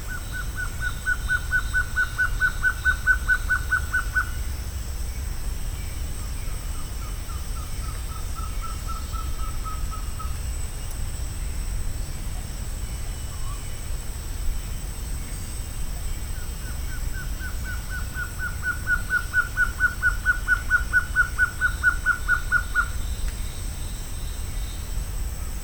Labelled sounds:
Gartered Trogon (Trogon caligatus)
- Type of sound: song